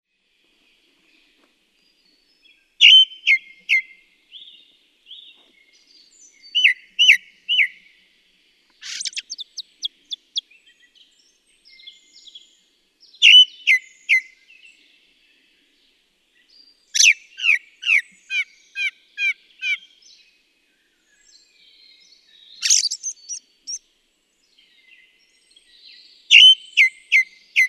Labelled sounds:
Ring Ouzel (Turdus torquatus)
- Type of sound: song
- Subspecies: alpestris
- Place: Gmina Bircza (near Bircza), przemyski, Województwo podkarpackie, Poland
- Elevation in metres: 280
- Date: 2017-05-04 20:00